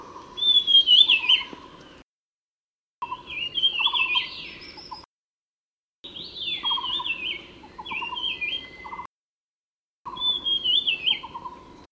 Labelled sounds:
Dusky Fulvetta (Schoeniparus brunneus)
- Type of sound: song
- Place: Nanheng, Taiwan
- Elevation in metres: 1500
- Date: 2020-04-15 07:00
- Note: Several one-second silence was inserted to replace the long duration in between syllables